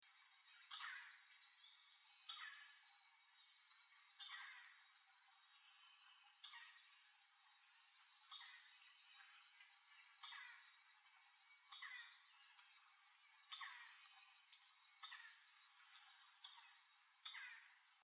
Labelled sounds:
Red-necked Woodpecker (Campephilus rubricollis)
- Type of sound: call
- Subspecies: rubricollis
- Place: Finca El Porvenir, Puerto Losada, Colombia
- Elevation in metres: 360
- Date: 2017-10-07 06:30
- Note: Mientras se alimentaban en pareja